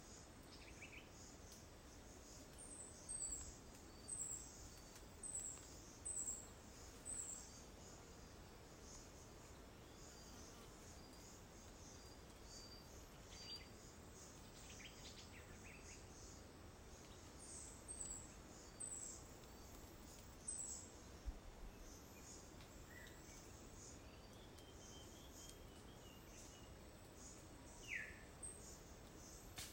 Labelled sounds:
Blue-faced Parrotfinch (Erythrura trichroa)
- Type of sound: song
- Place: D'entrecasteaux Islands, Milne Bay Province, Papua New Guinea
- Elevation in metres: 1100
- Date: 2019-08-16 12:00
- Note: Time of day is estimated